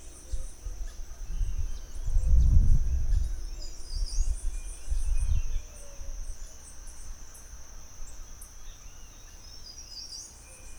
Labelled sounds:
Isthmian Wren (Cantorchilus elutus)